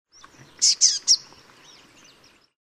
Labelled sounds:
Greater Double-collared Sunbird (Cinnyris afer)
- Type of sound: call
- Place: Memel area, Free State, South Africa
- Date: 2014-10-25 15:00